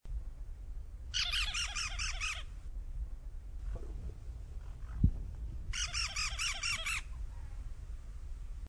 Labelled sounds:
Caatinga Parakeet (Eupsittula cactorum)
- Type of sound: call
- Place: Fazenda Baixo da Lasca, Francisco Sá, Minas Gerais, Brazil
- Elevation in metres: 650
- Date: 2001-07-19 10:00
- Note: Calls of 2 perched birds